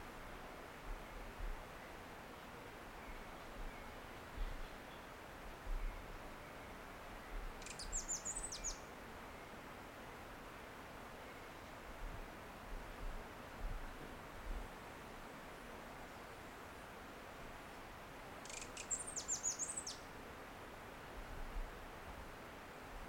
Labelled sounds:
Tyrian Metaltail (Metallura tyrianthina)
- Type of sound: song
- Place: La Colorada, Arcabuco, Boyacá, Colombia
- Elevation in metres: 2720